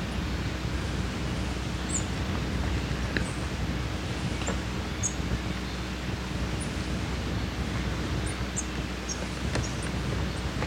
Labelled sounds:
Blue-capped Tanager (Sporathraupis cyanocephala)
- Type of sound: song